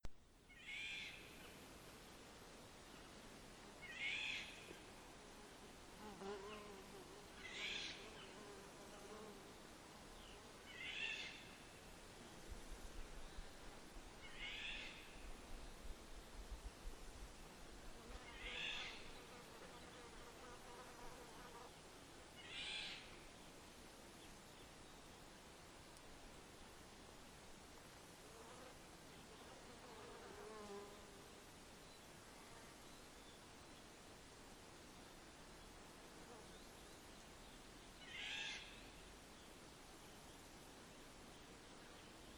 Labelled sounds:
Eurasian Golden Oriole (Oriolus oriolus)
- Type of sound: call
- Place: Gmina Twardogóra (near Twardogora), Oleśnica County, Lower Silesian Voivodeship, Poland
- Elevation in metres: 180
- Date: 2014-07-16 12:35